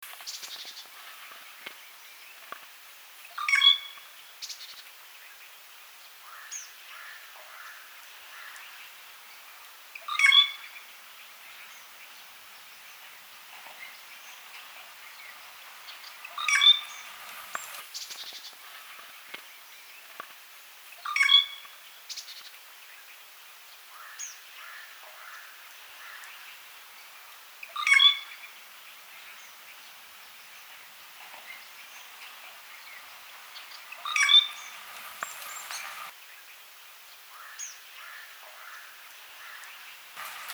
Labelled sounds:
Indian Jungle Crow (Corvus culminatus)
- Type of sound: call
- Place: Ranthambhore National Park, Rajasthan, India
- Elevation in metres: 300
- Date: 2018-01-18 09:00